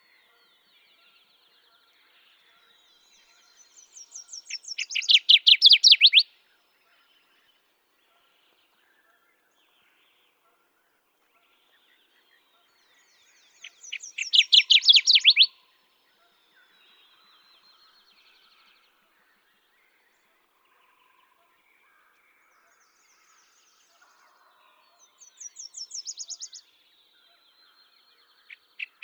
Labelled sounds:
Kirtland's Warbler (Setophaga kirtlandii)
- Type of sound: song